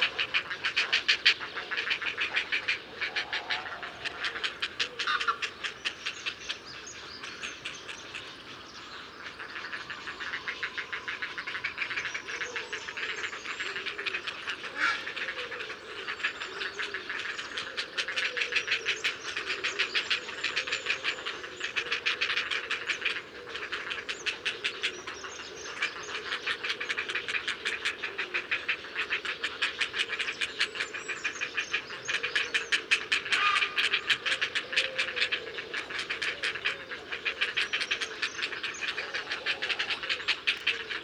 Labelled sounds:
Grey Heron (Ardea cinerea)
- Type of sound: call